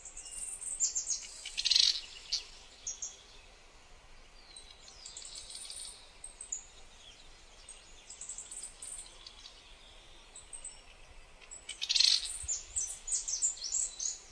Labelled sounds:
Slaty Elaenia (Elaenia strepera)